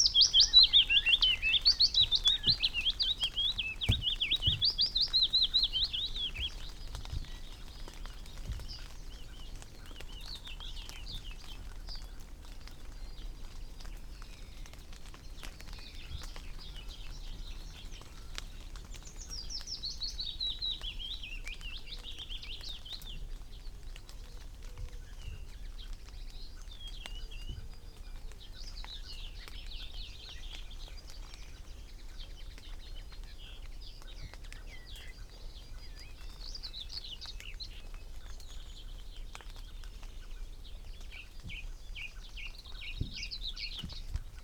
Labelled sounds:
Willow Warbler (Phylloscopus trochilus)
- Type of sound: song